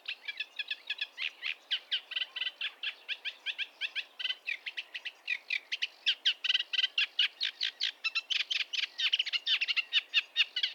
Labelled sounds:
Eurasian Reed Warbler (Acrocephalus scirpaceus)
- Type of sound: song